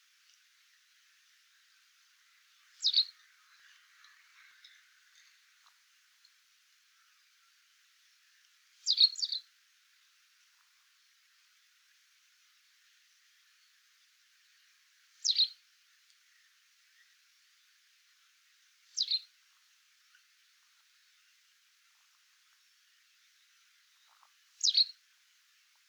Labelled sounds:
White Wagtail (Motacilla alba)
- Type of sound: call